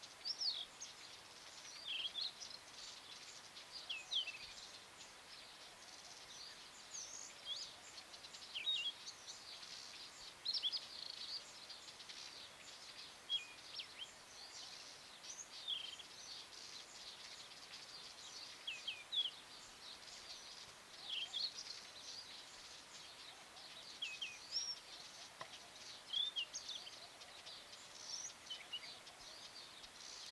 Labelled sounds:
Rufous-tailed Scrub Robin (Cercotrichas galactotes)
- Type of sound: song